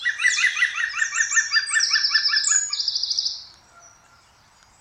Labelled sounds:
European Green Woodpecker (Picus viridis)
- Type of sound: call
- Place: Dommelplantsoen, Eindhoven, Noord-Brabant, Netherlands
- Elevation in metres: 20
- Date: 2024-03-03 09:10